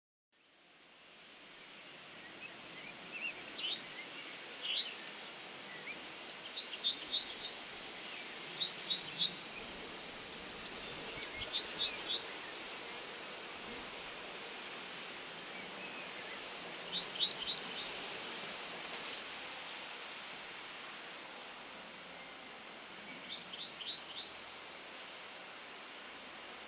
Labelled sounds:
Sombre Tit (Poecile lugubris)
- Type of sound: song
- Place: Lesbos Prefecture, North Aegean, Egeo, Greece
- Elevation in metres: 240
- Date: 2013-04-15 16:00
- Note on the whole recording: Wind noise filtered, 2 recordings merged, made shortly after eachother; raw recordings available